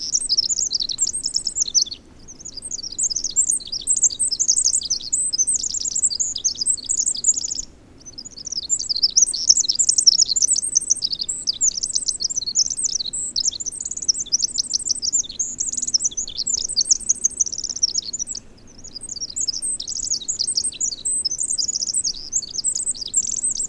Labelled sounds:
Pacific Wren (Troglodytes pacificus)
- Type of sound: song